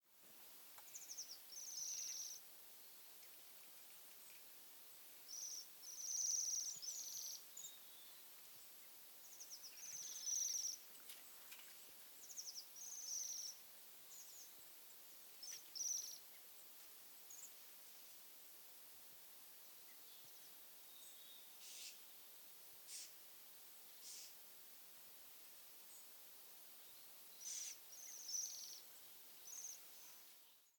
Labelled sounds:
Bohemian Waxwing (Bombycilla garrulus)
- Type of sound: call
- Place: Turøy, Øygarden, Vestland, Norway
- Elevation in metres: 20
- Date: 2020-10-23 12:10
- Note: Three 1st winter birds feeding